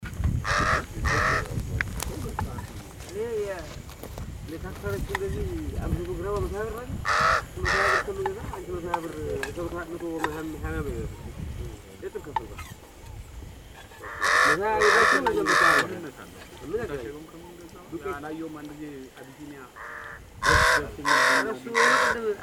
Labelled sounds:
Somali Crow (Corvus edithae)
- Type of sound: call
- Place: Borena, Oromia, Ethiopia
- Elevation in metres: 1500
- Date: 2015-01-18 09:09
- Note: In top of tree next waiting for scraps of breakfast